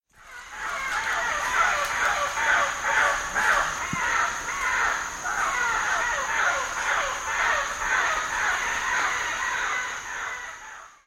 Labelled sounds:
Red-throated Caracara (Ibycter americanus)
- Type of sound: call, song
- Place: Rio Grande forest reserve, Bolívar, Venezuela
- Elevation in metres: 160
- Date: 2010-02-01 00:00